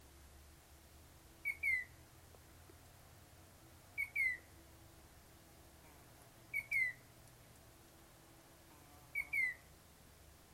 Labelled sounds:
Bolivian Antpitta (Grallaria cochabambae)
- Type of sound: song
- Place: Presa Corani, KM65 Villa Tunari road, dpto. Cochabamba, Bolivia
- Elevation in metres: 3213
- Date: 2011-09-26 08:40
- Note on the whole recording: After playback. Distance to mic. 6m, seen singing 1m above ground